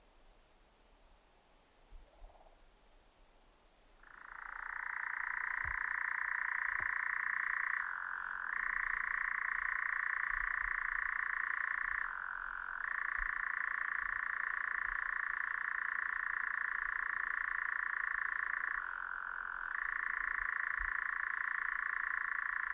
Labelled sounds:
European Nightjar (Caprimulgus europaeus)